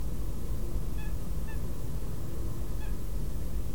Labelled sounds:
Eurasian Coot (Fulica atra)
- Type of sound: flight call, nocturnal flight call
- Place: Great Britain (near Hunmanby), North Yorkshire, England, United Kingdom
- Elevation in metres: 60
- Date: 2021-02-27 22:57